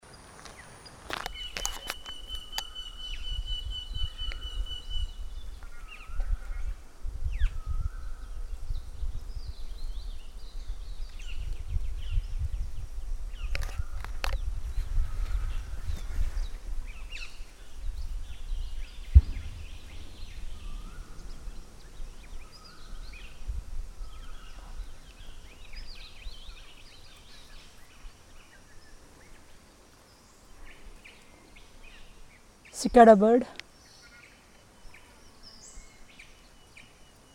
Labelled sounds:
Common Cicadabird (Edolisoma tenuirostre)
- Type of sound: call
- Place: Wooroonooran, Cairns Regional, Queensland, Australia
- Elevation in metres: 360
- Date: 2010-10-12 06:30